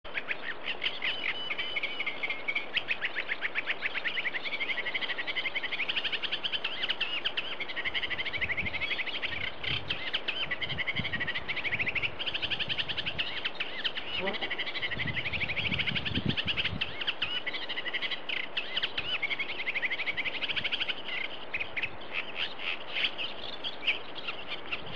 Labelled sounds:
Eurasian Reed Warbler (Acrocephalus scirpaceus)
- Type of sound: song
- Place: Poretskiy Rayon, Chuvashia, Russian Federation
- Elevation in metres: 80
- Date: 2007-06-17 09:00